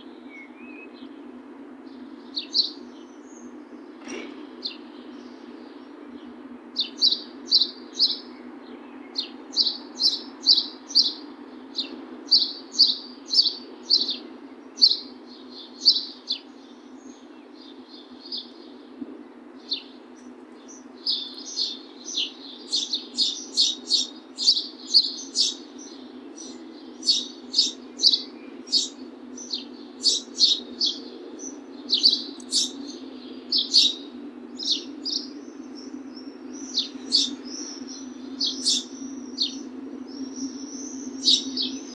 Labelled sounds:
House Sparrow (Passer domesticus)